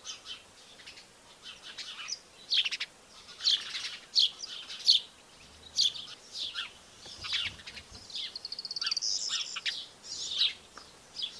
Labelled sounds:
House Sparrow (Passer domesticus)